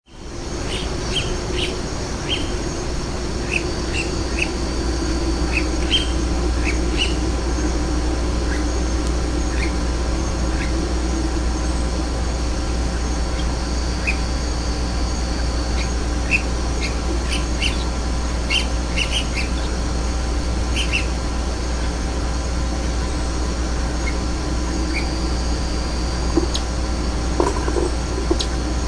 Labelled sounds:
Ladder-tailed Nightjar (Hydropsalis climacocerca)
- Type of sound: call, song
- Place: Rio Heath below Sonone, Madre de Dios, Peru
- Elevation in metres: 120
- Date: 2011-06-03 5:35